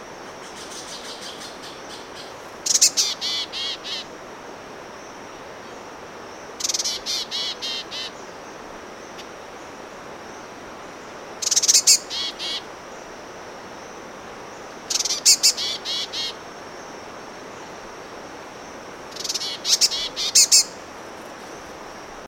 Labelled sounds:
White-bellied Erpornis (Erpornis zantholeuca)
- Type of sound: call